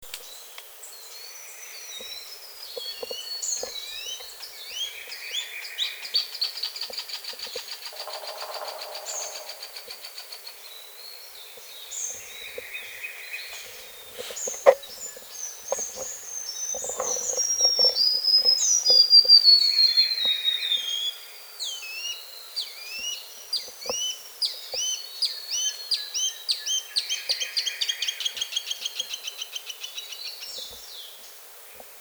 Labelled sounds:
Crescent-chested Puffbird (Malacoptila striata)
- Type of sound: song
- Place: Reserva, Paraná, Brazil
- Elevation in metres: 600
- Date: 2016-08-13 07:00
- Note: FCF1990 - Fonoteca Casa da Floresta